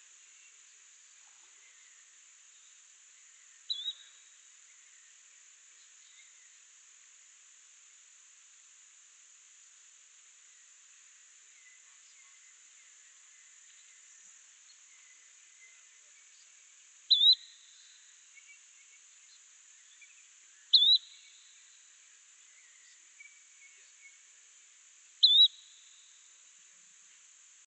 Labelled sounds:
Yellow-bellied Flycatcher (Empidonax flaviventris)
- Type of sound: call